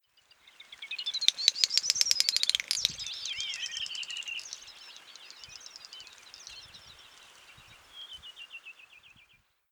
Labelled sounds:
Great Snipe (Gallinago media)
- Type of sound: song
- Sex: male
- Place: Levanger, Nord-Trøndelag, Norway
- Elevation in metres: 550
- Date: 2012-06-11 23:30